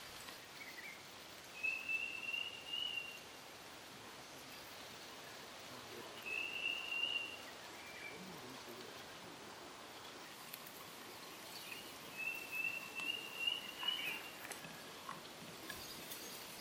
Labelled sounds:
Striped Cuckoo (Tapera naevia)
- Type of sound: call
- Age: adult
- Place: Parque Estadual Altamiro de Moura Pacheco, Goianápolis, Goiás, Brazil
- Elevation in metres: 800
- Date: 2022-08-19 10:28